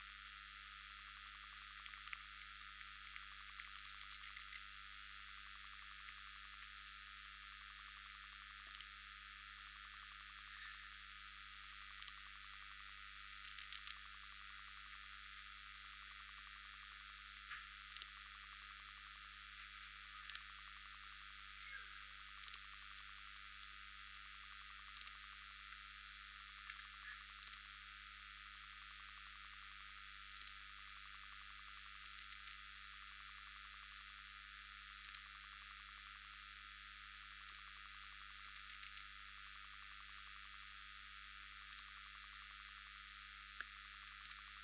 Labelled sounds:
Dodecanese Bright Bush-cricket (Poecilimon deplanatus)
- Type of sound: calling song